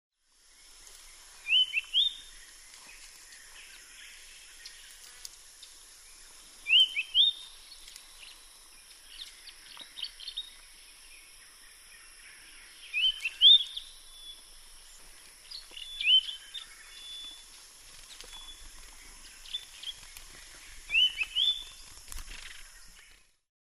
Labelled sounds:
Ansorge's Greenbul (Eurillas ansorgei)
- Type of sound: song
- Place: Buhoma, Bwindi Impenetrable Forest, Uganda
- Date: 2022-06-26 10:00